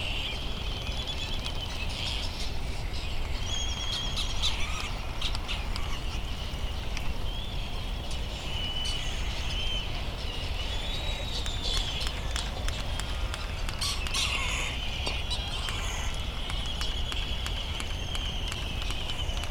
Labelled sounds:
Laysan Albatross (Phoebastria immutabilis)